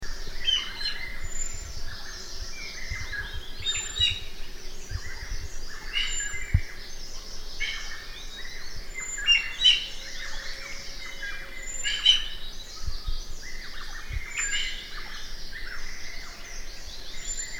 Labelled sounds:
Lady Amherst's Pheasant (Chrysolophus amherstiae)
- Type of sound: call
- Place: nr Wanmu Dujuanyan, east of Lijiang, Yunnan, China
- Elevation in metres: 2800
- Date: 2012-06-10 06:40